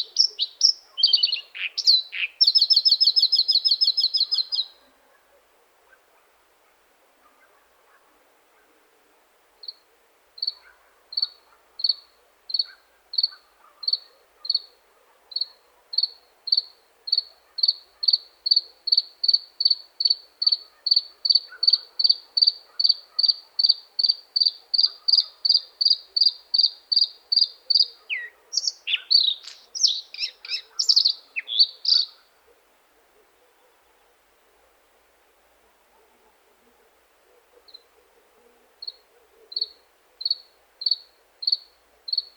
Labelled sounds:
Bluethroat (Luscinia svecica)
- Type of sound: song